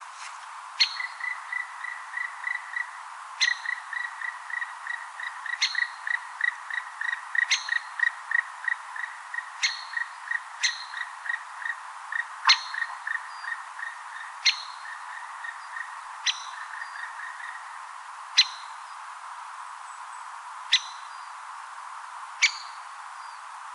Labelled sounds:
Great Spotted Woodpecker (Dendrocopos major)
- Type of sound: call
- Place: Augsburg, Siebentischwald, east of past Behringer Hof, Germany
- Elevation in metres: 500
- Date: 2013-10-21 09:00
- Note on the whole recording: In mixed forest - same bird as XC152467 - background "Black Woodpecker, flightcall with territoral call"